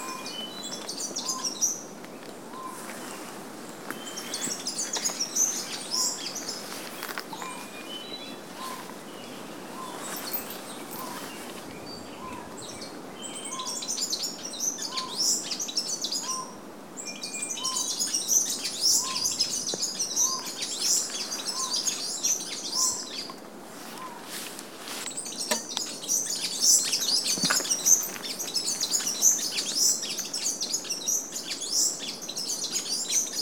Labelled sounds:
Yellow-green Brushfinch (Atlapetes luteoviridis)
- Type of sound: song